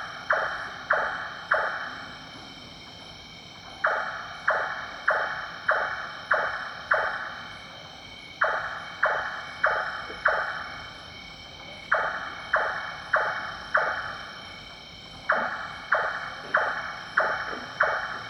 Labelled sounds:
Large-tailed Nightjar (Caprimulgus macrurus)
- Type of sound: song